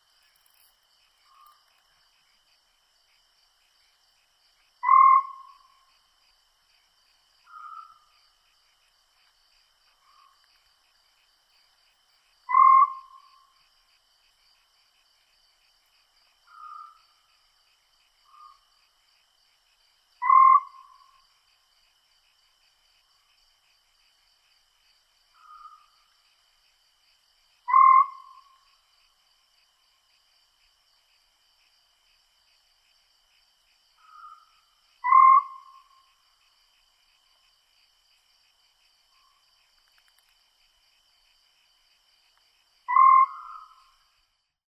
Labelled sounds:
Arabian Scops Owl (Otus pamelae)